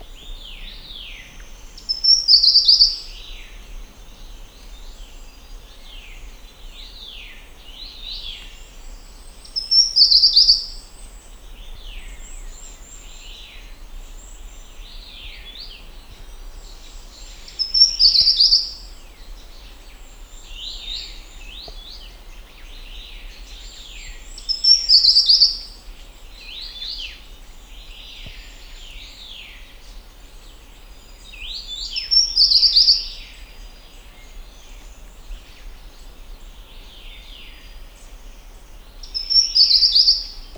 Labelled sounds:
Taiwan Cupwing (Pnoepyga formosana)
- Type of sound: song
- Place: Dasyueshan road, Heping District, Taiwan
- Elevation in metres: 1500
- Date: 2015-03-30 09:00
- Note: Road 210, KM35